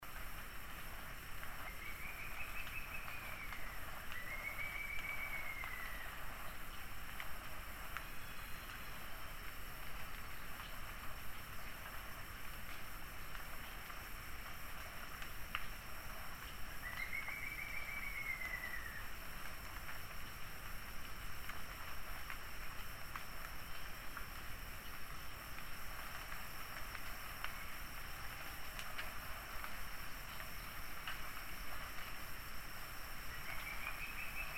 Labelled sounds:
Spot-breasted Antvireo (Dysithamnus stictothorax)
- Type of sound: song
- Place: Praia do Felix, Ubatuba, Sao Paulo, Brazil
- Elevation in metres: 2
- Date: 2004-02-16 05:40